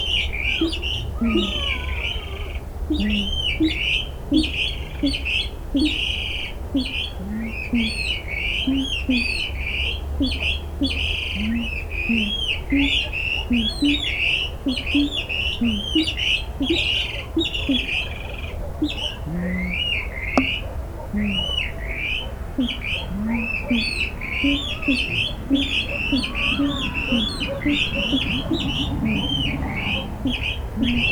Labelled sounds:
Plumbeous Rail (Pardirallus sanguinolentus)